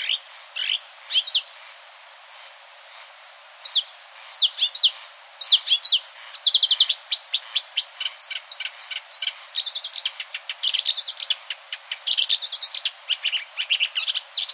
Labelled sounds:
Marsh Warbler (Acrocephalus palustris)